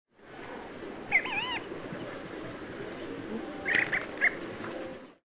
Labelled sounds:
Namaqua Sandgrouse (Pterocles namaqua)
- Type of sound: call
- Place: Halali camp, Etosha National Park, Namibia
- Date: 2016-11-13 18:00